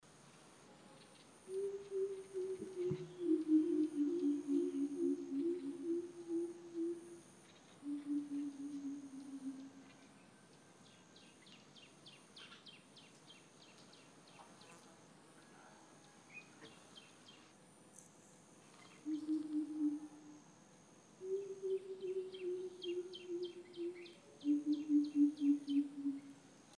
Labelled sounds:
Greater Coucal (Centropus sinensis)
- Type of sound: song
- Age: adult
- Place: Hemen, Huangqiang, Haifeng, Shan Wei Shi, Guangdong Province, China
- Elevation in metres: 20
- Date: 2010-03-10 08:00